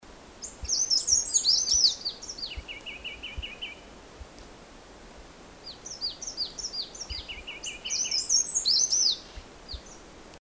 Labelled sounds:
Grey-hooded Warbler (Phylloscopus xanthoschistos)
- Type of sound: song
- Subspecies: xanthoschistos
- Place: Cheer Pheasant overlook, Pangot, Uttarakhand, India
- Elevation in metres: 2200
- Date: 2011-03-01